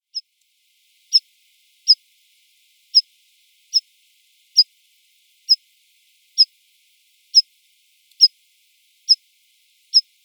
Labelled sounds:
Tree Pipit (Anthus trivialis)
- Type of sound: alarm call
- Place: Rimmelsberg, Jörl, Schleswig-Holstein, Germany
- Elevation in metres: 20
- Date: 2013-08-04 13:19
- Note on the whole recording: Bird sitting on a shrub in heather land